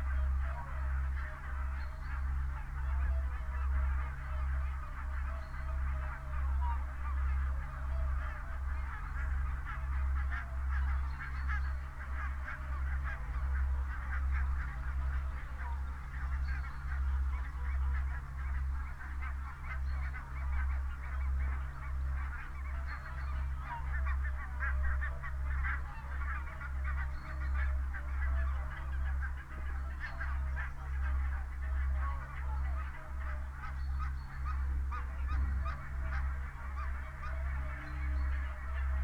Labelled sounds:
Barnacle Goose (Branta leucopsis)